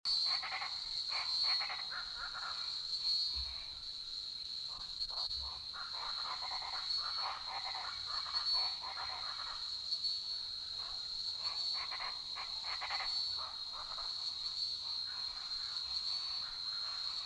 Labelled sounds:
Colombian Chachalaca (Ortalis columbiana)
- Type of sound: song
- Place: Vereda Los Bohíos, Hacienda Tintiná, Cuenca río Tapias, Guadual y borde de cañada, Colombia
- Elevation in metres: 830
- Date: 2002-03-03